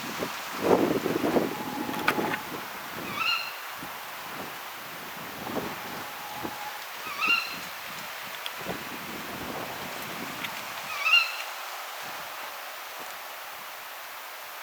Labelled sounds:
Tawny Owl (Strix aluco)
- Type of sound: call